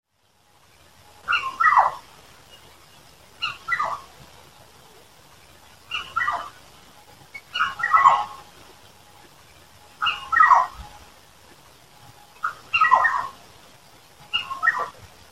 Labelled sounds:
Eurasian Jay (Garrulus glandarius)
- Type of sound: call, song
- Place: Borovata gora, Strelcha, Pazardzhik Province, Bulgaria
- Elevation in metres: 480
- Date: 2016-01-29 12:06